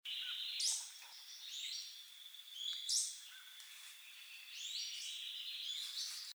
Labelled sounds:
Planalto Hermit (Phaethornis pretrei)
- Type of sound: flight call
- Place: Laguna Volcanes, Santa Cruz, Bolivia
- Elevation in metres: 1100
- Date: 2013-09-10 07:30
- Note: Natural flight calls from an unseen bird shortly after it stopped singing. Semi-deciduous forest in foothills